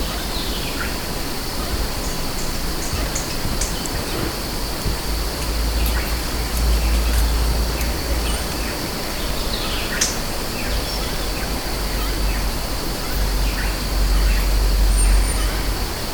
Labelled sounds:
Pacific Black Duck (Anas superciliosa)
- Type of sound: call